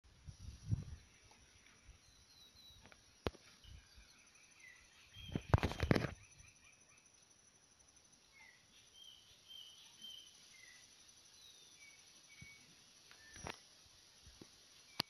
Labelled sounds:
Yellow-backed Oriole (Icterus chrysater)
- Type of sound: call
- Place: Salento, Quindío, Colombia
- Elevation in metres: 1800
- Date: 2018-09-05 04:00